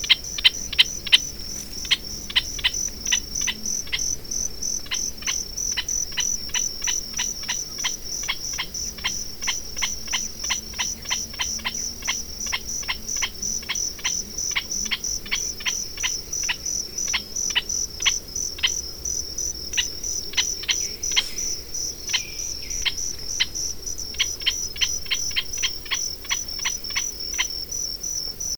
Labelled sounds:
Bahia Spinetail (Synallaxis cinerea)
- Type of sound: song